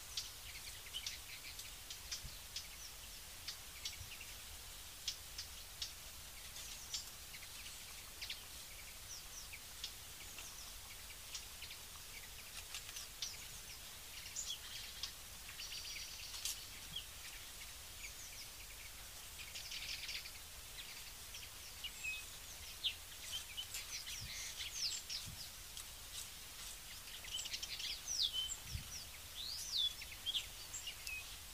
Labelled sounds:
Common Linnet (Linaria cannabina)